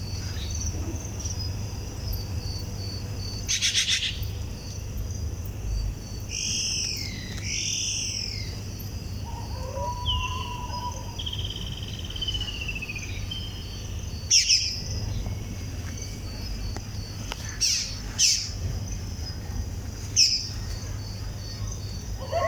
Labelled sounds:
Chestnut-bellied Starling (Lamprotornis pulcher)